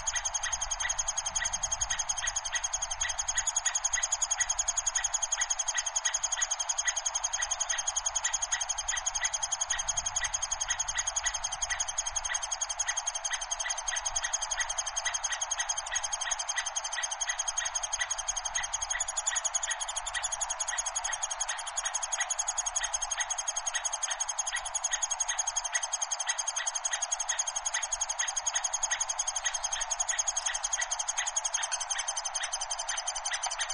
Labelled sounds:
Eurasian Three-toed Woodpecker (Picoides tridactylus)
- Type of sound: begging call